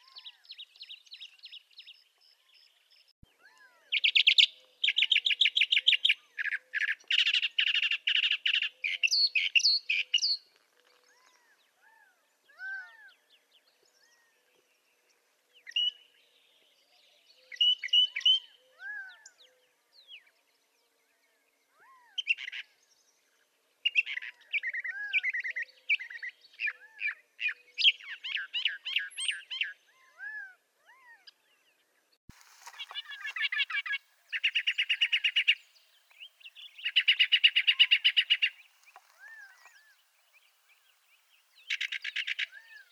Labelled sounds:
Northern Mockingbird (Mimus polyglottos)
- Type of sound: song